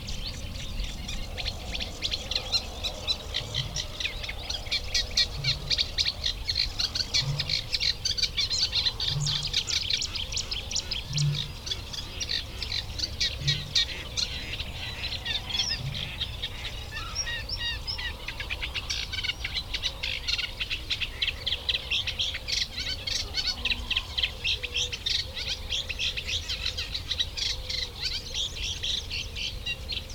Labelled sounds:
Eurasian Reed Warbler (Acrocephalus scirpaceus)
- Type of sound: song